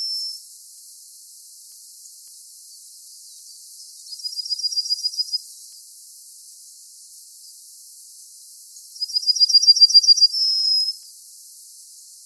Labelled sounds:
Yellowhammer (Emberiza citrinella)
- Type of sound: song